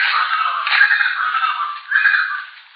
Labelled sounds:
Speckled Chachalaca (Ortalis guttata)
- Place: Limoncocha, Shushufindi, Sucumbios, Ecuador
- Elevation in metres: 240
- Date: 2021-09-27 09:00